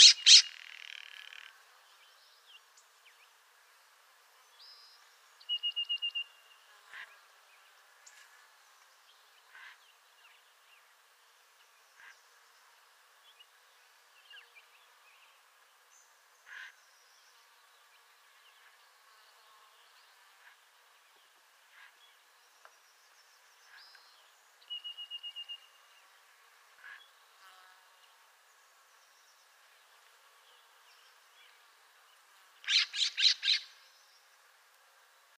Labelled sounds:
California Scrub Jay (Aphelocoma californica)
- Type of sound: call